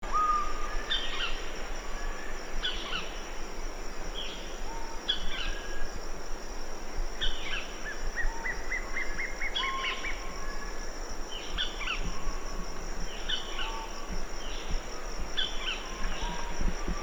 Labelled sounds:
Plain-crowned Spinetail (Synallaxis gujanensis)
- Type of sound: song
- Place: Ramal Seringal Cachoeira, Xapuri, Acre, Brazil
- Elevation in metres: 260
- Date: 2013-06-25 07:00